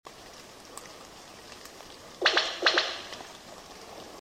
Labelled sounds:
Black Sicklebill (Epimachus fastosus)
- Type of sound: call
- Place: Arfak Mountains, Vogelkop, Papua, Indonesia
- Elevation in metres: 1400
- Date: 2015-07-15 16:00